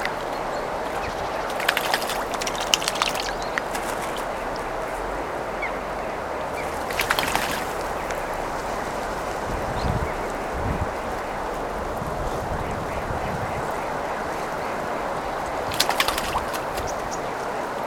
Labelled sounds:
Hooded Crow (Corvus cornix)
- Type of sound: call